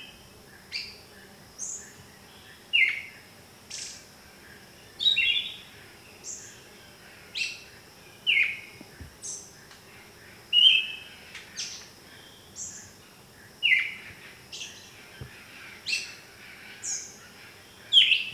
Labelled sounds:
Yellow-legged Thrush (Turdus flavipes)
- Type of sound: song